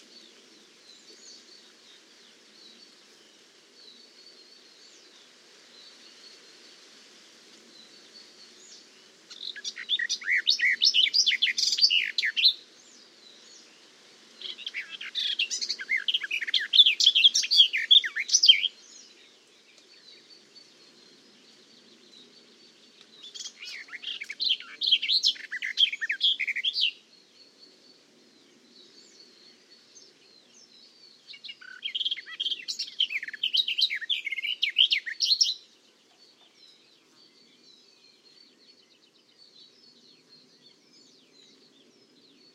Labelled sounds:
Garden Warbler (Sylvia borin)